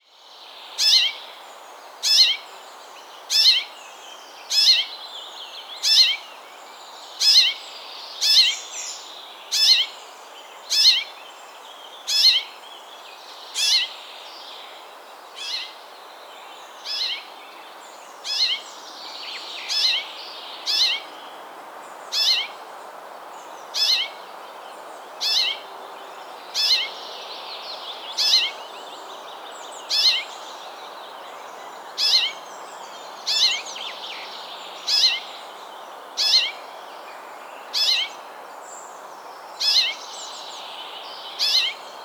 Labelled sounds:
Common Rosefinch (Carpodacus erythrinus)
- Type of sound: alarm call
- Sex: male
- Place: Viikki-Vanhankaupunginlahti, Helsinki, Uusimaa, Finland
- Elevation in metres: 0
- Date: 2021-06-28 06:15